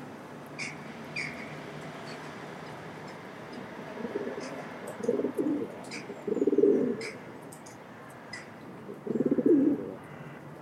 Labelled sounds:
Rock Dove (Columba livia)